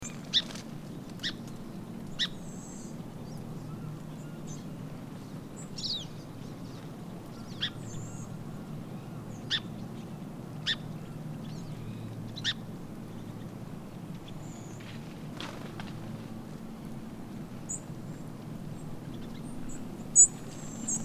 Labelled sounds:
Song Sparrow (Melospiza melodia)
- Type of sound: call
- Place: Rocky Point Bird Observatory, Metchosin, Vancouver Island, BC, Canada
- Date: 2012-09-20 10:27